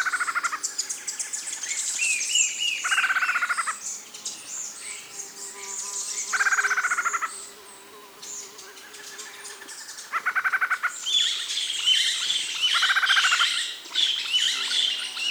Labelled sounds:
Planalto Slaty Antshrike (Thamnophilus pelzelni)